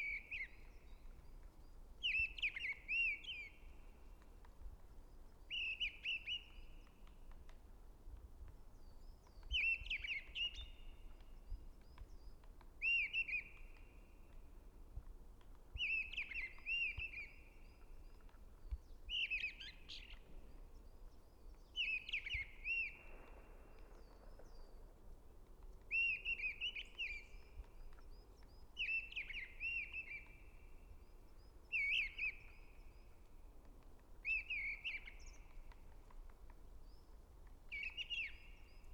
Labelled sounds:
Mistle Thrush (Turdus viscivorus)
- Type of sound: song